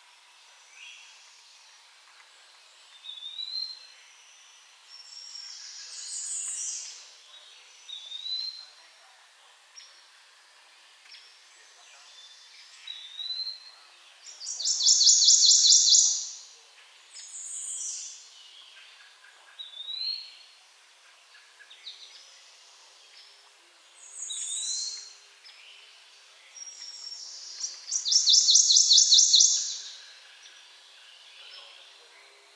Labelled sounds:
Prothonotary Warbler (Protonotaria citrea)
- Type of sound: song